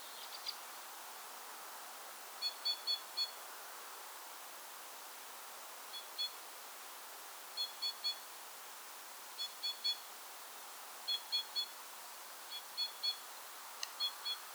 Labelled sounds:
Two-barred Crossbill (Loxia leucoptera)
- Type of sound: call